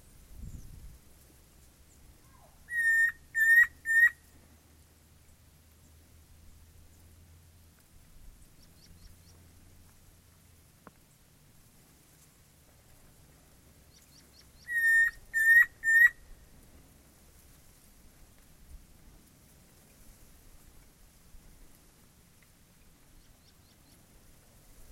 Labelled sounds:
Rufous-faced Antpitta (Grallaria erythrotis)
- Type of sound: song